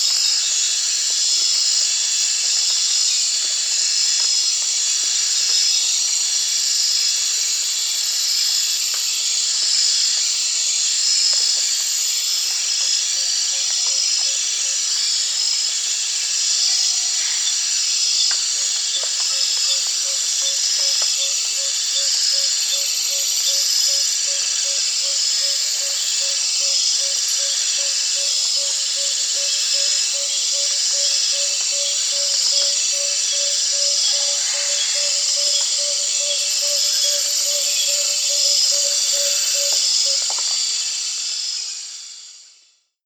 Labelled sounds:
Tawny-bellied Screech Owl (Megascops watsonii)
- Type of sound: song